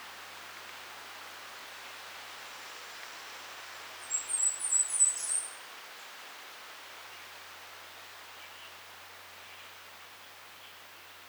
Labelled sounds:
Blackburnian Warbler (Setophaga fusca)
- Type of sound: song
- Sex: male
- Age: adult
- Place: Shenandoah NP, Lewis Mountain Campground, Page County, Virginia, United States
- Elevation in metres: 1100
- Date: 2023-05-19 13:42